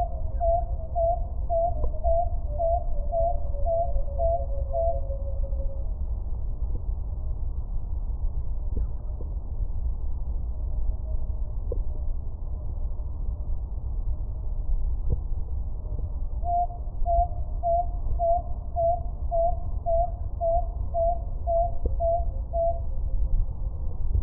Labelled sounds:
Miombo Pied Barbet (Tricholaema frontata)
- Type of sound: song